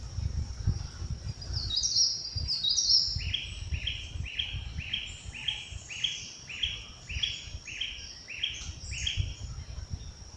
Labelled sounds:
Isthmian Wren (Cantorchilus elutus)
- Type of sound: song
- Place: El Valle de Antón, Coclé Province, Panama
- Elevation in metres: 600
- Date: 2020-11-22 08:39